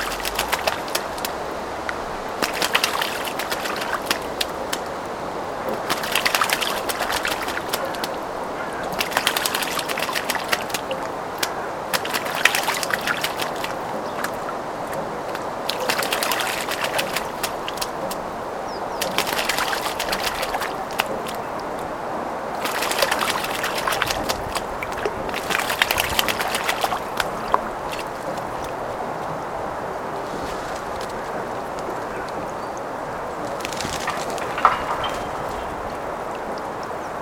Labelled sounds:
Hooded Crow (Corvus cornix)
- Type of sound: call